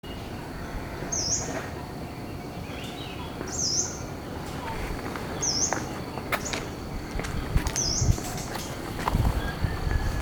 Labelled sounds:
Yellow-browed Warbler (Phylloscopus inornatus)
- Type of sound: call
- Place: Lăk, Đắk Lắk, Vietnam
- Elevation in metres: 500
- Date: 2015-12-27 08:00